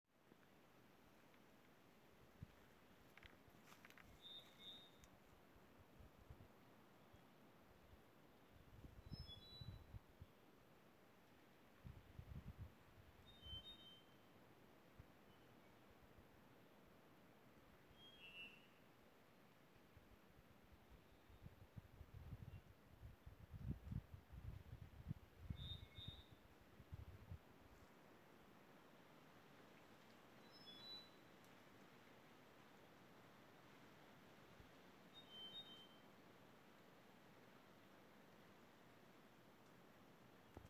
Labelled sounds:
Black-faced Solitaire (Myadestes melanops)
- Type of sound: song
- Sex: male
- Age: adult
- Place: Heredia, Costa Rica
- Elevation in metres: 2100
- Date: 2020-05-09 10:53